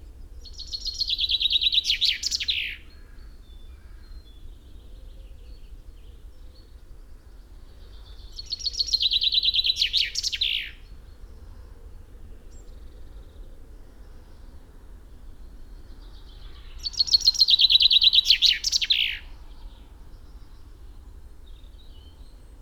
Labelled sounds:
Common Chaffinch (Fringilla coelebs)
- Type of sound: song